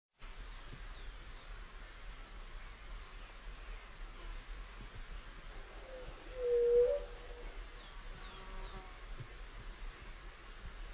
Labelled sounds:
White-tipped Dove (Leptotila verreauxi)
- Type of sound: song
- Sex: male
- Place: Parque Provincial Esmeralda, San Pedro, Misiónes, Argentina
- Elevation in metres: 400
- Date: 2004-10-27 19:00
- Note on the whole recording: Songs of a presumed male. The songs are unusual in having three notes, the last loud and ascending. The dove was in rather dense undergrowth and its eye-ring colour is unknown